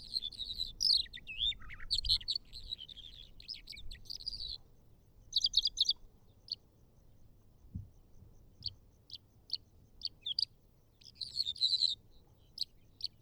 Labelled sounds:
Bimaculated Lark (Melanocorypha bimaculata)
- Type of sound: song